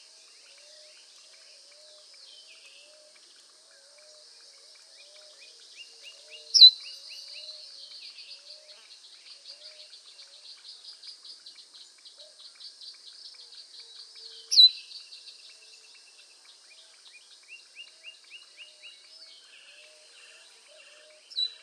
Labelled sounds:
Orchard Oriole (Icterus spurius)